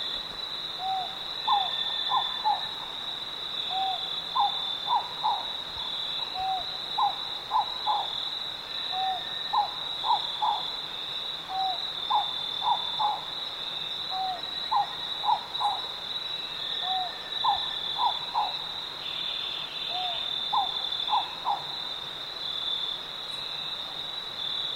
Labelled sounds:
Luzon Hawk-Owl (Ninox philippensis)
- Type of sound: song